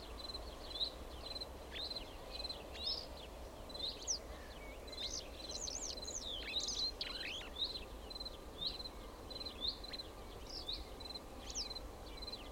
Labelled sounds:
Western Yellow Wagtail (Motacilla flava)
- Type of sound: song